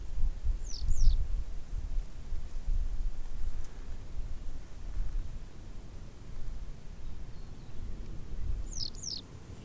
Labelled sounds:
Western Yellow Wagtail (Motacilla flava)
- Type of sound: song
- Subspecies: thunbergi
- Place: Kiskassa, Siklós District, Baranya, Hungary
- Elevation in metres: 150
- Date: 2017-06-12 09:58